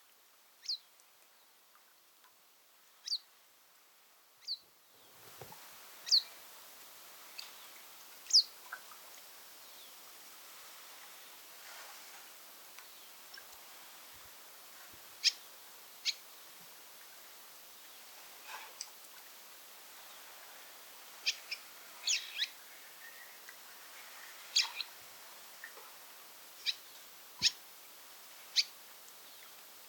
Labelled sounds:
Pacific Swallow (Hirundo tahitica)
- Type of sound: song